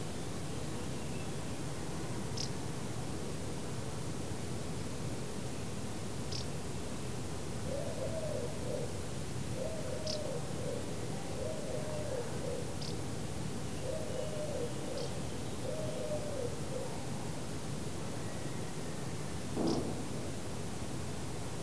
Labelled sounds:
Common House Martin (Delichon urbicum)
- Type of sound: flight call
- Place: Arnhem, Arnhem, Gelderland, Netherlands
- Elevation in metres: 10
- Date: 2016-07-23 06:05